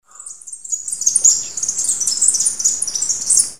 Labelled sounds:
Black-eared Warbler (Basileuterus melanotis)
- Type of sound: song
- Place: Monte Verde Cloud Forest Reserve, Costa Rica
- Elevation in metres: 1700
- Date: 2016-07-03 10:00